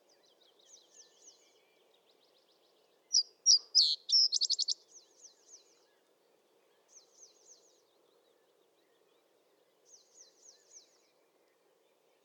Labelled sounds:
Common Reed Bunting (Emberiza schoeniclus)
- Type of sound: song